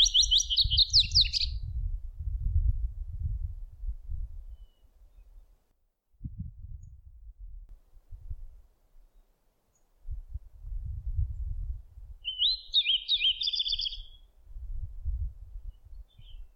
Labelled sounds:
Thick-billed Fox Sparrow (Passerella megarhyncha)
- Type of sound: song